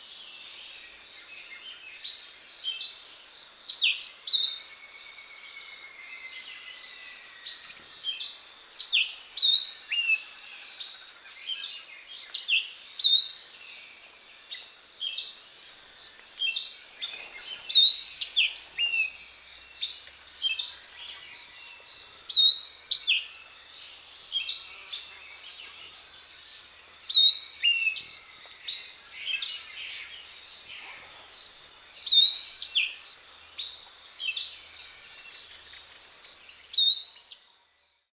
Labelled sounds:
Orange-billed Nightingale-Thrush (Catharus aurantiirostris)
- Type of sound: Song